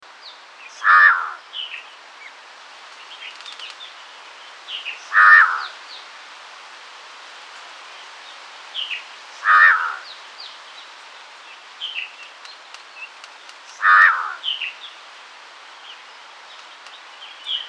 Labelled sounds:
House Crow (Corvus splendens)
- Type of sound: call
- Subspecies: protegatus
- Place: Kannan Devan Hills, Idukki, Kerala, India
- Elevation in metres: 1500
- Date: 2016-02-03 14:44